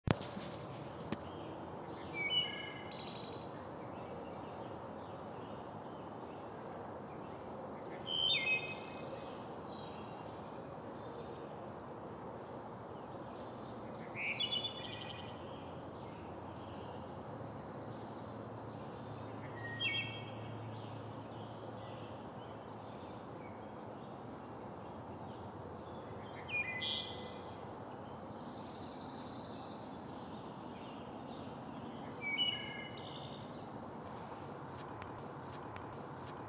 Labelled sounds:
Wood Thrush (Hylocichla mustelina)
- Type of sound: song
- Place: Millbury, Worcester, Massachusetts, United States
- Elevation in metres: 120
- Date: 2013-06-05 06:05
- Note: Taken from my Android, not modified, mixed forest habitat, bird sounded close but did not get a visual on where it was in relation to tree canopy, no playback was used and bird was singing as a hiked up the trail. Was singing the entire time I was there which was 1/2 an hour roughly. Weather was in the high 40's under partly cloudy conditions